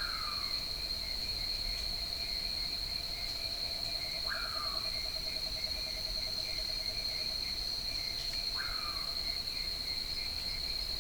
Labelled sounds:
Ocellated Poorwill (Nyctiphrynus ocellatus)
- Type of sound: song